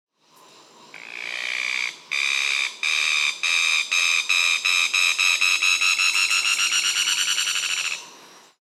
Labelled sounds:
Fire-tufted Barbet (Psilopogon pyrolophus)
- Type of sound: song
- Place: Fraser's Hill, Pahang, Malaysia
- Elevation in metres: 1200
- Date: 2019-09-12 08:00